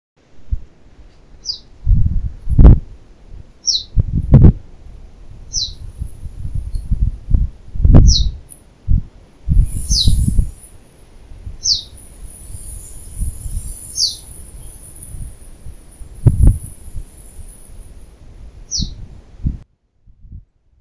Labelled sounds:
Painted Whitestart (Myioborus pictus)
- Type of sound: call
- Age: adult
- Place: Santa María Coatlán, San Pablo Coatlán, Oaxaca, Mexico
- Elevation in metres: 1800
- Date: 2024-01-07 07:25
- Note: Seen on a river bank